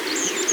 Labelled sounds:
Tree Pipit (Anthus trivialis)
- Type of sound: flight call
- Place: Rogliano, Haute-Corse, Corse, France
- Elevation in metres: 0
- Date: 2019-04-13 07:00